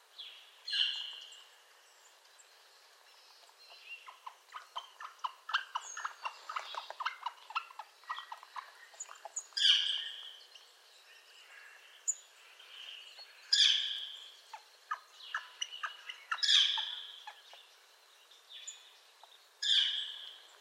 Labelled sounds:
Northern Flicker (Colaptes auratus)